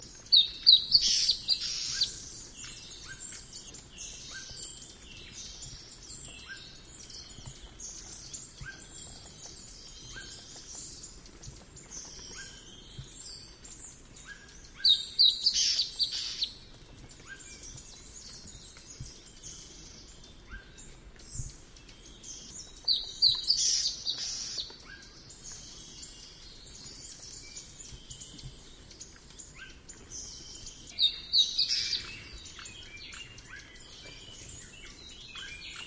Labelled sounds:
Streak-headed Antbird (Drymophila striaticeps)
- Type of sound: song
- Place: Reserva Rio Blanco, Aguas de Manizales, Manizales, Colombia
- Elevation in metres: 2600
- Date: 2016-11-24 06:00